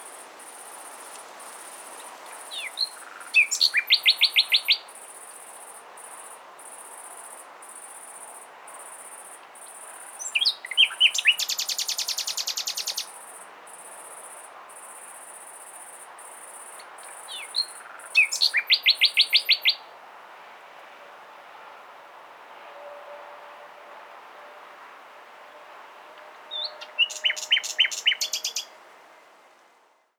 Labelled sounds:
Common Nightingale (Luscinia megarhynchos)
- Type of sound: song